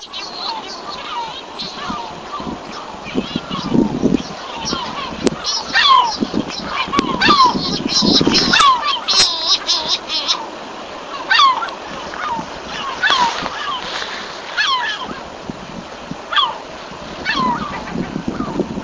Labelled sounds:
Cory's Shearwater (Calonectris borealis)
- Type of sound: song
- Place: São Pedro (near Peniche), Leiria, Portugal
- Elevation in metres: 10
- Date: 2018-07-20 23:00